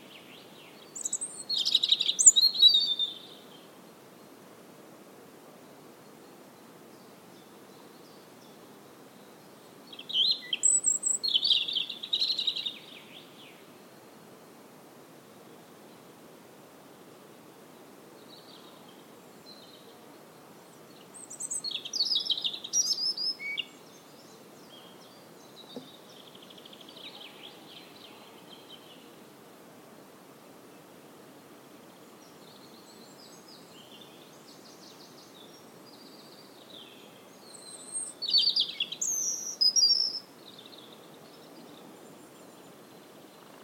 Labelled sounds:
European Robin (Erithacus rubecula)
- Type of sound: song